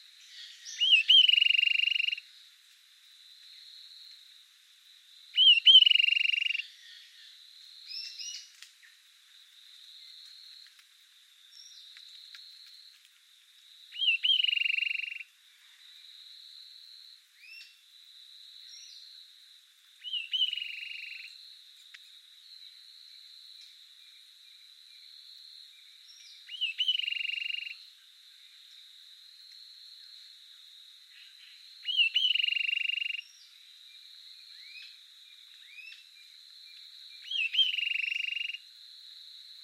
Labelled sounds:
Ashy-headed Greenlet (Hylophilus pectoralis)
- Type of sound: song